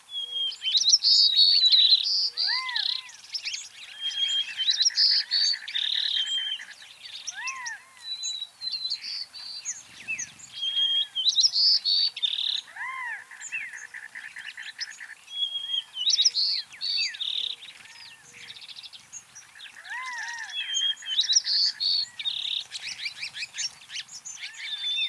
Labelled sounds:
White-crowned Sparrow (Zonotrichia leucophrys)